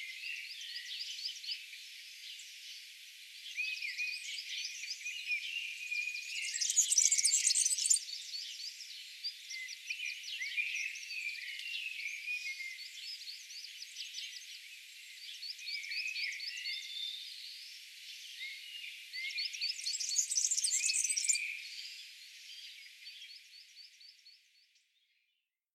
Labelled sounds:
European Serin (Serinus serinus)
- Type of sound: song